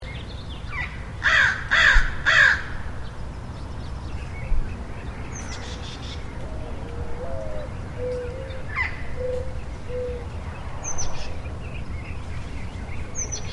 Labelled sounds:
American Crow (Corvus brachyrhynchos)
- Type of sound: call
- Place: Altadena residence, Los Angeles Cty., California, United States
- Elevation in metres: 460
- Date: 2012-06-29 06:46
- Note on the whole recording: More extended sample of birds gathering for morning feeding on treetops. Recorded in residential backyard